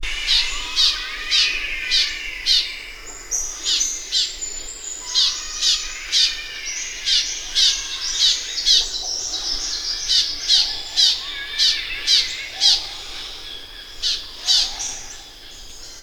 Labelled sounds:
Pale-yellow Robin (Tregellasia capito)
- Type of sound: alarm call, call
- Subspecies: capito
- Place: Mary Cairncross Scenic Reserve, Maleny, Queensland, Australia
- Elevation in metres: 460
- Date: 2012-12-28 07:00
- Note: Typical alarm calls. Rainforest